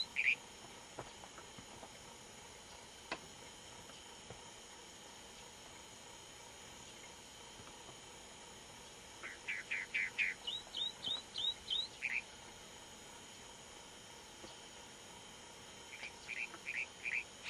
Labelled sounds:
Chalk-browed Mockingbird (Mimus saturninus)
- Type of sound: song